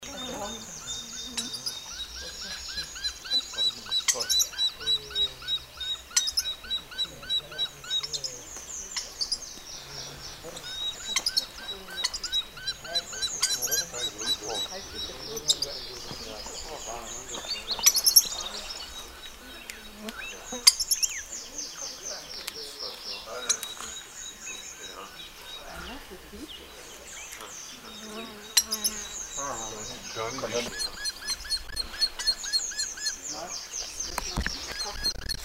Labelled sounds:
Banded Kestrel (Falco zoniventris)
- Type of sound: call
- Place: Parc Mosa, Ifaty, Toliara, Madagascar
- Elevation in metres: 20
- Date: 2013-11-13 08:30